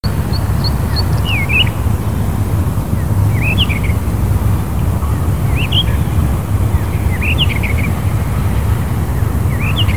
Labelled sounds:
Cape Robin-Chat (Cossypha caffra)
- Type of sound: call
- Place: Stellenbosch, Cape Winelands, Western Cape, South Africa
- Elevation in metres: 130
- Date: 2016-01-27 08:30